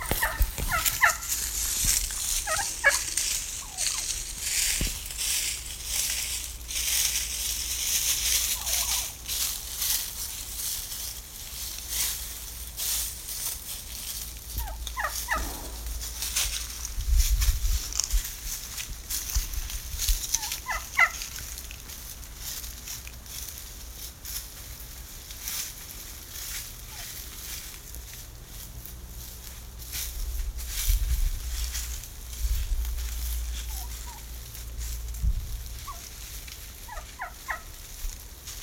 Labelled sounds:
Wild Turkey (Meleagris gallopavo)
- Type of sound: call
- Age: adult, juvenile
- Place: Drakes Island, York County, Maine, United States
- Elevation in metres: 0
- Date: 2019-11-16 10:30